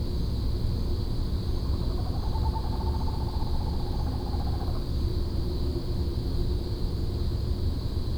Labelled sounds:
Eastern Screech Owl (Megascops asio)
- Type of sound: song
- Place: Elkins Park, PA, United States
- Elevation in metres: 60
- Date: 2023-09-02 04:27